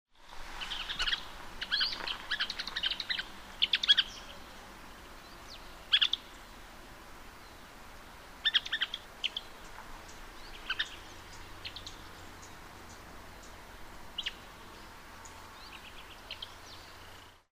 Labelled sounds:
Grey Silky-flycatcher (Ptiliogonys cinereus)
- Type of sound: call
- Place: Vega del Volcan, San Marcos, Guatemala
- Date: 2024-02-14 15:00